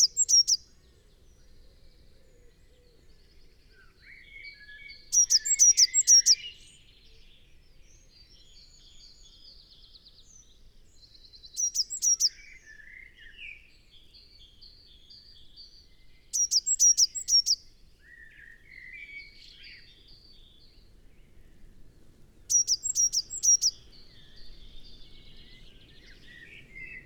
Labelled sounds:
Eurasian Blue Tit (Cyanistes caeruleus)
- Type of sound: song